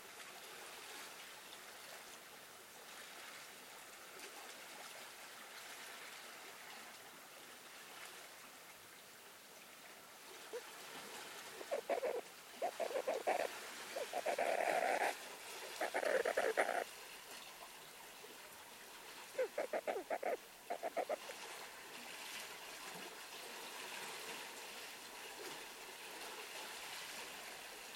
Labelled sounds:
Yelkouan Shearwater (Puffinus yelkouan)
- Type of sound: call
- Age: adult
- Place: Hyères, Var, Provence-Alpes-Côte d'Azur, France
- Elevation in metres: 40
- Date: 2017-06-13 01:30